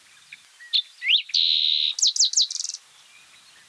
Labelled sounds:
Green-tailed Towhee (Pipilo chlorurus)
- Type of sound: song
- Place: Medano-Zapata Ranch, Colorado, United States
- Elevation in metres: 2400
- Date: 2016-05-30 07:26
- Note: One song bout from a Green-tailed Towhee near the Stewart House at the Zapata Ranch